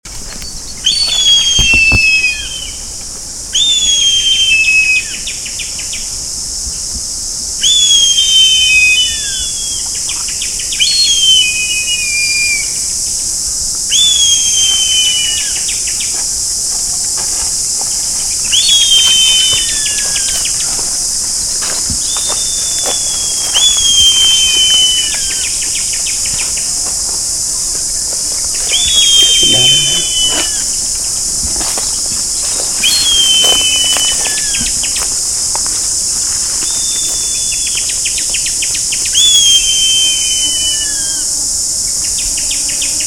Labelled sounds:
Madagascar Harrier-Hawk (Polyboroides radiatus)
- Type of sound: alarm call
- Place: Parc Mosa, Ifaty, Toliara II, Toliara, Madagascar
- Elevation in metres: 20
- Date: 2013-11-17 09:30
- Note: Perched prominently on Didieria trees. Two individuals heard in recording